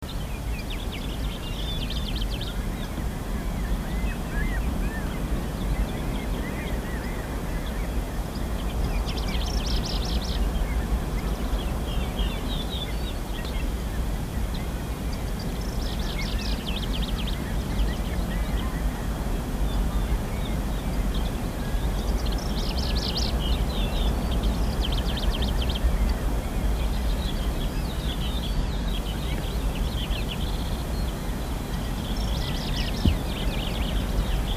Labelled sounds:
Middendorff's Grasshopper Warbler (Helopsaltes ochotensis)
- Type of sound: song
- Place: Ust-Kamchatsky District, Kamchatka Krai, Russian Federation
- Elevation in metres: 0
- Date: 2008-06-22 12:30